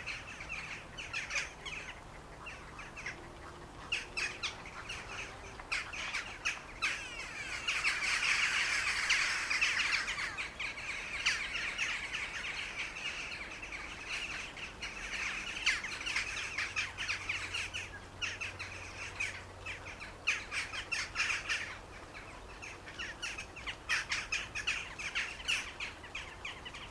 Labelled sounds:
Western Jackdaw (Coloeus monedula)
- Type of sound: call